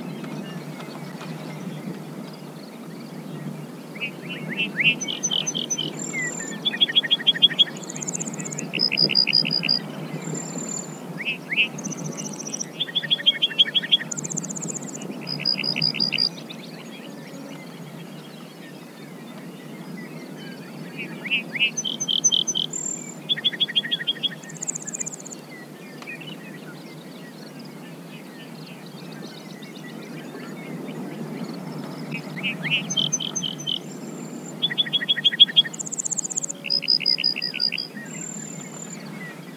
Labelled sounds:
Lark Bunting (Calamospiza melanocorys)
- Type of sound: song